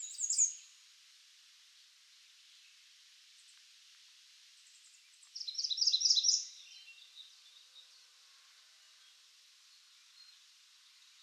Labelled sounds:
American Redstart (Setophaga ruticilla)
- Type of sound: song